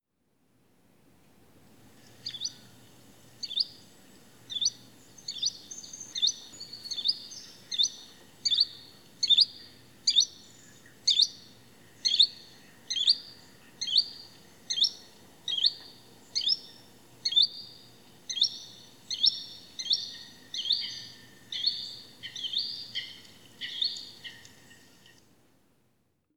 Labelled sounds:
Green Sandpiper (Tringa ochropus)
- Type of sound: flight call
- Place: Werkendam, Werkendam, Noord-Brabant, Netherlands
- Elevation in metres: 0
- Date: 2017-01-10 09:24
- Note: Loud and clear, flying close-by